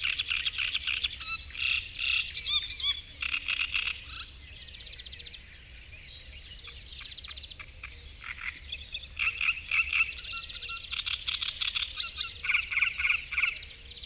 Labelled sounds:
Marsh Frog (Pelophylax ridibundus)
- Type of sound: advertisement call